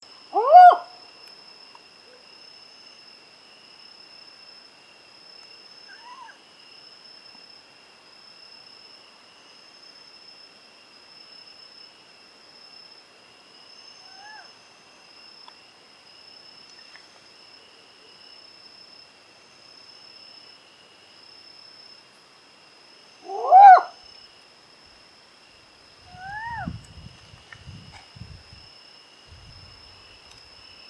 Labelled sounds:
Black-banded Owl (Strix huhula)
- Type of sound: song
- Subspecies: huhula
- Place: Rio Quente, Goiás, Brazil
- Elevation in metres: 700
- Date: 2019-05-24 22:49